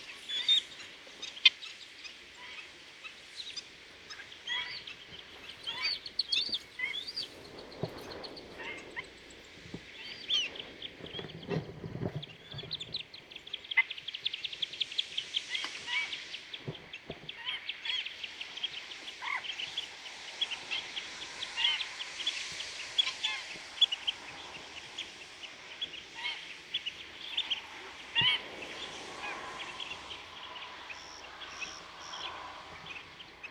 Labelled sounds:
Gull-billed Tern (Gelochelidon nilotica)
- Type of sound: begging call